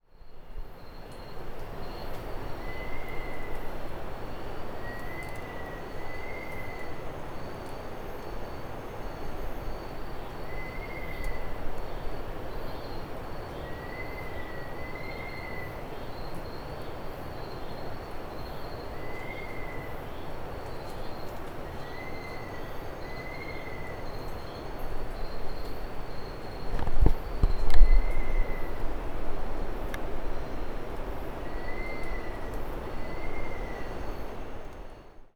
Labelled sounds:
Little Tinamou (Crypturellus soui)
- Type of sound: song
- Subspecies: nigriceps
- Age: adult
- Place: Cóndor Mirador road, El Pangui, Zamora Chinchipe, Ecuador
- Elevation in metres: 1500
- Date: 2019-09-09 17:00